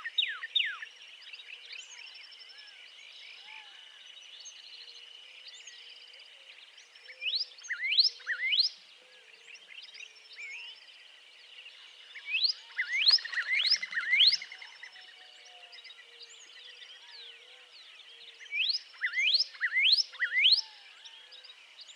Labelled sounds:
Pyrrhuloxia (Cardinalis sinuatus)
- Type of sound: song